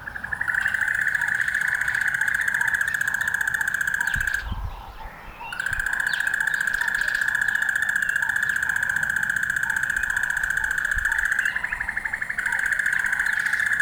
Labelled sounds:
Crested Barbet (Trachyphonus vaillantii)
- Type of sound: call